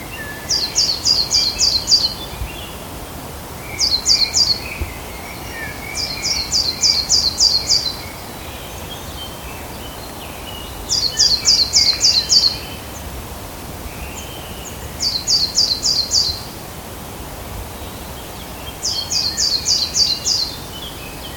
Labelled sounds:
Coal Tit (Periparus ater)
- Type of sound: song
- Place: Mölndal, Mölndal Municipality, Västra Götalands län, Sweden
- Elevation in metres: 70
- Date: 2021-05-31 05:30
- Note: recorded with a videomic me abd a FP2. 6 db noisereduction with audacity